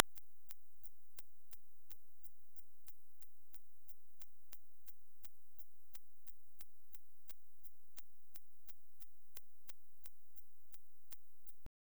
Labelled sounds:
Raymond's Bush-cricket (Yersinella raymondii)